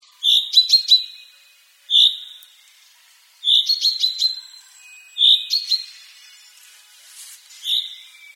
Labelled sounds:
Common Chaffinch (Fringilla coelebs)
- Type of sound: call
- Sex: male
- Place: PN del Montseny, El Vallès Oriental, Barcelona, Catalonia, Spain
- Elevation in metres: 1200
- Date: 2014-05-03 17:30
- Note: Olympus LS_5 no external mic